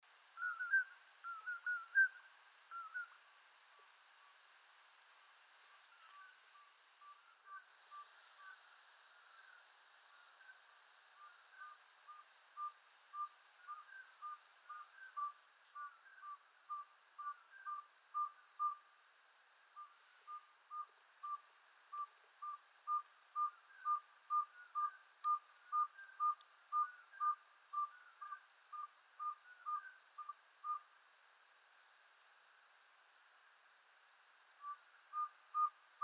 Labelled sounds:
Common Poorwill (Phalaenoptilus nuttallii)
- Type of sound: song
- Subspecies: nuttallii
- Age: adult
- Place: Kingston Canyon, Toiyabe Range, Nevada, United States
- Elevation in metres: 2100
- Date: 2018-06-05 20:52
- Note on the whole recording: two birds seen in flight together and calling in close proximity to each other, but mostly apart; some speeded up vocalizations, but still close to standard; interval altered at 3:27, 3:48, and 4:38; on mic at start, then off during owl calls, back on mic after 0:50; much wind and stream; best part after 1:52 and 3:32 but still noisy; all natural vocalizations, just birds energized by their interactions